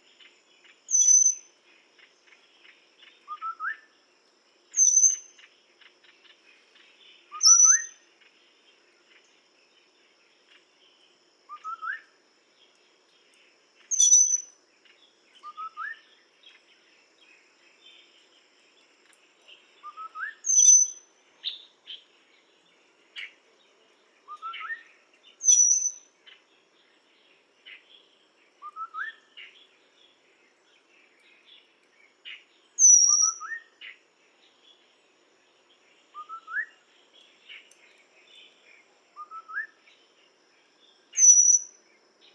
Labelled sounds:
Blue Whistling Thrush (Myophonus caeruleus)
- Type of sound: call